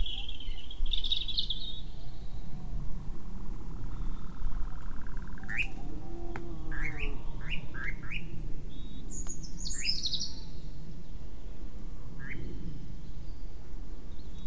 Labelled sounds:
European Nightjar (Caprimulgus europaeus)